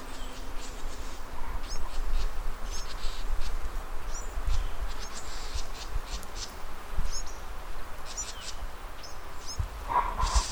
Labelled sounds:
House Wren (Troglodytes aedon)
- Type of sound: call